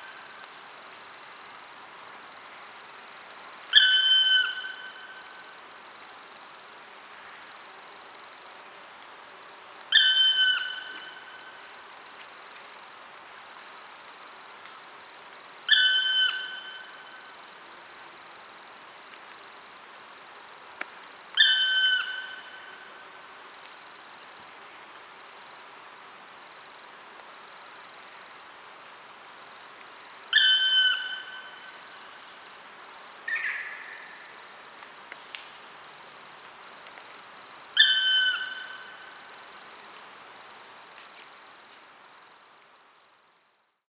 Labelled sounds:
Black Woodpecker (Dryocopus martius)
- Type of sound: call